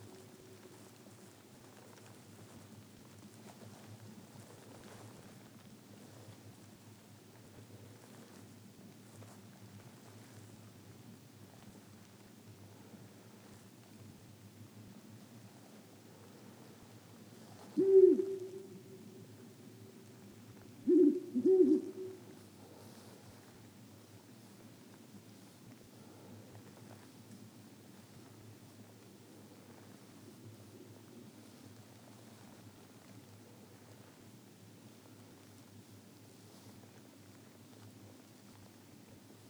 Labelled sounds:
Ural Owl (Strix uralensis)
- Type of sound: song